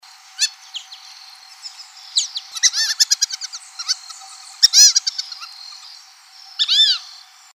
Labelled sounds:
Fulvous Whistling Duck (Dendrocygna bicolor)
- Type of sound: song
- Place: Inhotim, Brumadinho, Minas Gerais State, Brazil
- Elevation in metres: 750
- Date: 2008-01-22